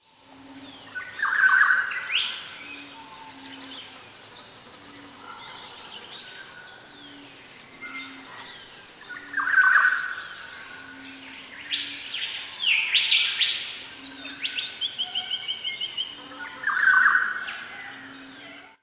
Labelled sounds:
Olive-backed Oriole (Oriolus sagittatus)
- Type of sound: song
- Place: Genowlan Rd, Glen Alice, New South Wales, Australia
- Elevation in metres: 320
- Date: 2014-11-04 08:30